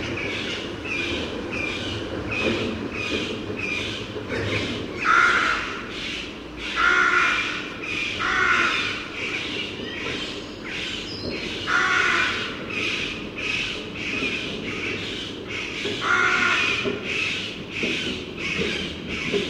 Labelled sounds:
Rook (Corvus frugilegus)